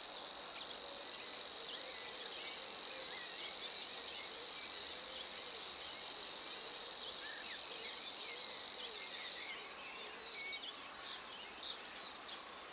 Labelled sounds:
Savi's Warbler (Locustella luscinioides)